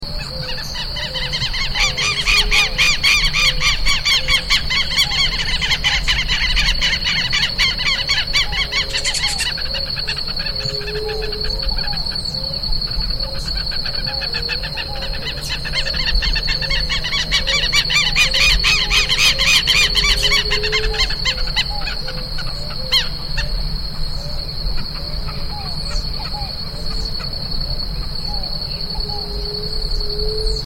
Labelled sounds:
Southern Lapwing (Vanellus chilensis)
- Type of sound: vocalização - casal vocalizando em circulo arrastando as asas no chão. canto
- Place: Brasabrantes, Goiás., Brazil
- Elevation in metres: 610
- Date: 2008-03-02 08:20
- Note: Margem direita do Rio Meia Ponte, Fazenda Palmital, EMBRAPA - Centro de Pesquisas